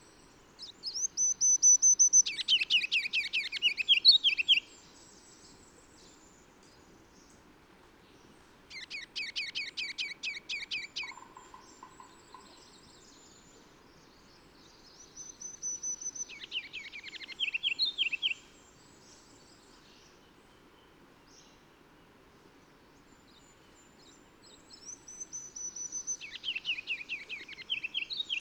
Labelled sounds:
Ruby-crowned Kinglet (Corthylio calendula)
- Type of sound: song
- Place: John Prince Research Forest, Canada
- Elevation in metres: 750
- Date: 2022-05-13 07:00